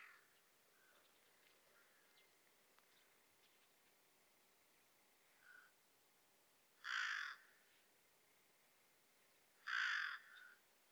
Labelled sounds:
Rook (Corvus frugilegus)
- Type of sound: call